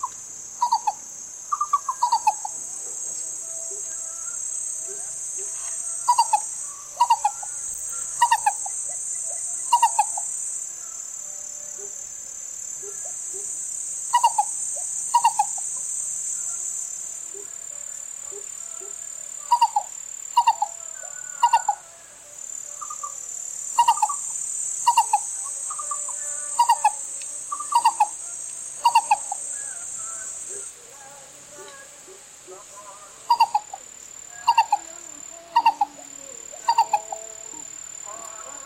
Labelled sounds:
Lesser Coucal (Centropus bengalensis)